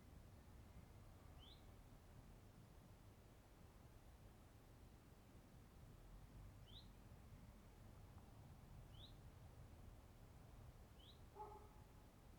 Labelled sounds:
Common Chiffchaff (Phylloscopus collybita)